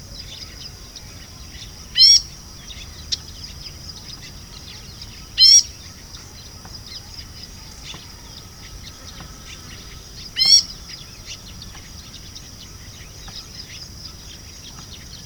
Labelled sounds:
Grey-backed Camaroptera (Camaroptera brevicaudata)